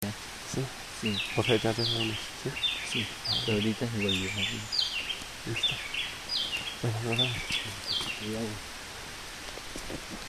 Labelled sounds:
Grey-breasted Wood Wren (Henicorhina leucophrys)
- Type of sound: song
- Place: La Aurora, Galan, Yariguies, Santander, Colombia
- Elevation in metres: 2700